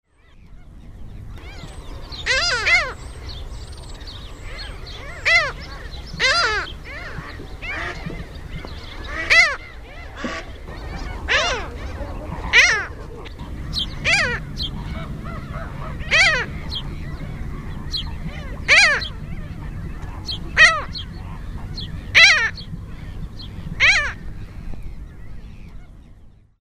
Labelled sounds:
Mediterranean Gull (Ichthyaetus melanocephalus)
- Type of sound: flight call
- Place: Comacchio, Provincia di Ferrara, Emilia-Romagna, Italy
- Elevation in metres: 0
- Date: 2018-04-22 09:30